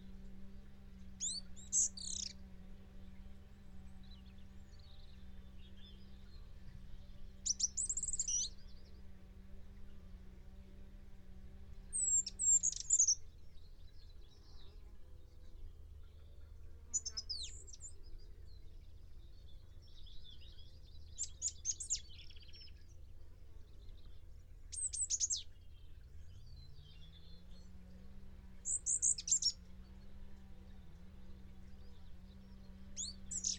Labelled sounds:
Goldcrest (Regulus regulus)